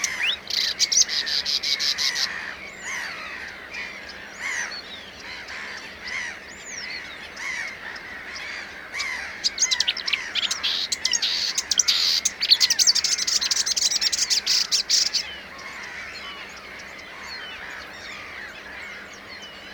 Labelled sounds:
Marsh Warbler (Acrocephalus palustris)
- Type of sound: song